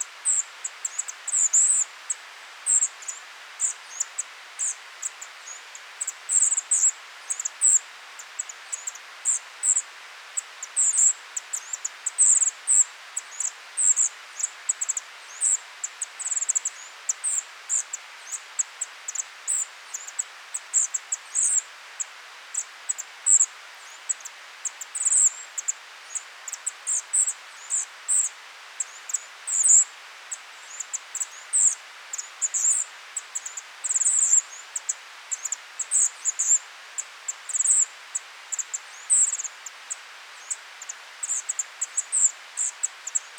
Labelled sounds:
Madeira Firecrest (Regulus madeirensis)
- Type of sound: call